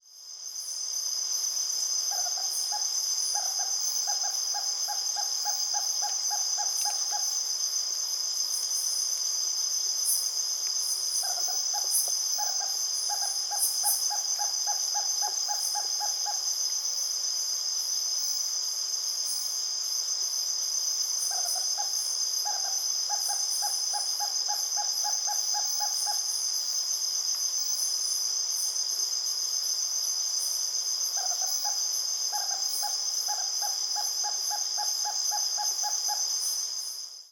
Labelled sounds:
Andaman Scops Owl (Otus balli)
- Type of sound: song
- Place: Kalatang, South Andaman County, Andaman and Nicobar Islands, India
- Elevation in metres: 90
- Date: 2022-12-12 19:30